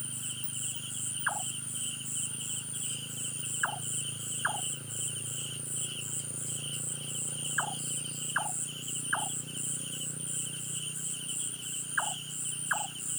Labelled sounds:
Large-tailed Nightjar (Caprimulgus macrurus)
- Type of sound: song